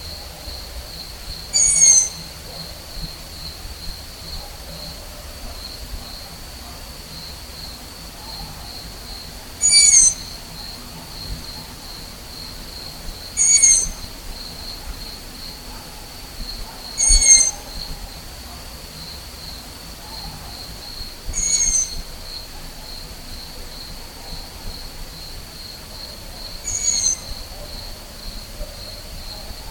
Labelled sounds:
Long-eared Owl (Asio otus)
- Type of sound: begging call